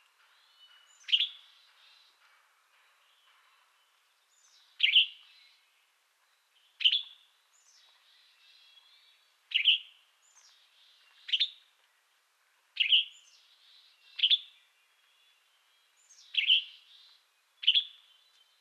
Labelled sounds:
Western Tanager (Piranga ludoviciana)